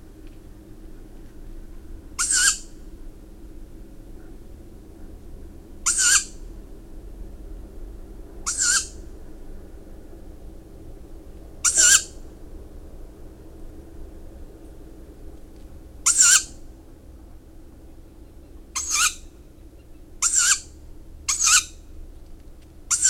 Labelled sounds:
Tawny Owl (Strix aluco)
- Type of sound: begging call